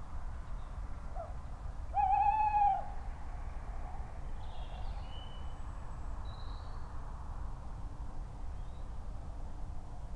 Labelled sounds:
Tawny Owl (Strix aluco)